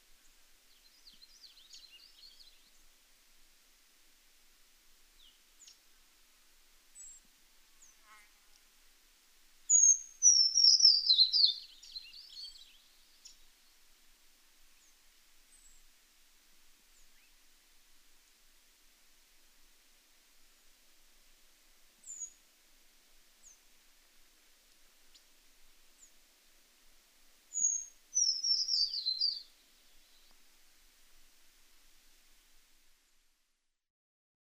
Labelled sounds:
Brown Creeper (Certhia americana)
- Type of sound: song